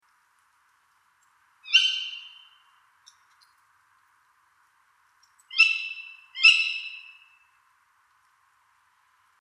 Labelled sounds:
Tawny Owl (Strix aluco)
- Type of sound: call
- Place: Goirle, Goirle, Noord-Brabant, Netherlands
- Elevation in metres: 20
- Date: 2019-06-18 23:00